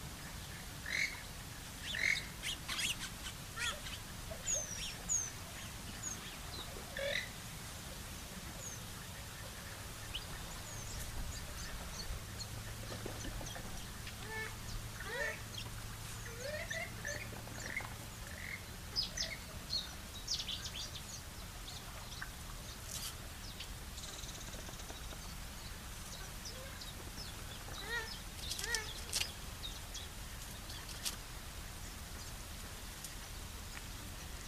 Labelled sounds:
Western Swamphen (Porphyrio porphyrio)
- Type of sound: call